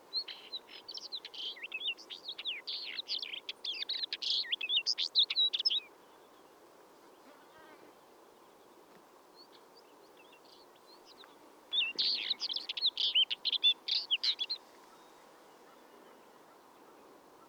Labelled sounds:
Northern Wheatear (Oenanthe oenanthe)
- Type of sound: song